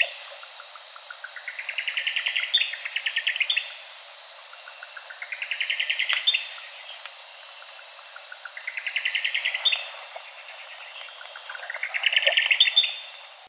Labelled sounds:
Buff-collared Nightjar (Antrostomus ridgwayi)
- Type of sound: song